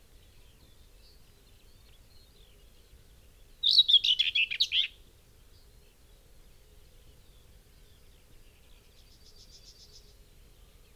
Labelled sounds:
Common Whitethroat (Curruca communis)